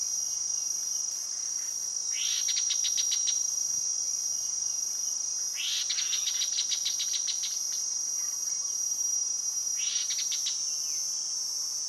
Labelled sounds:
Chestnut-capped Babbler (Timalia pileata)
- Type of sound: call
- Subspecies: dictator
- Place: Tambon Bang Kacha, Amphoe Mueang Chanthaburi, Chang Wat Chanthaburi, Thailand
- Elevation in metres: 0
- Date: 2019-08-18 10:07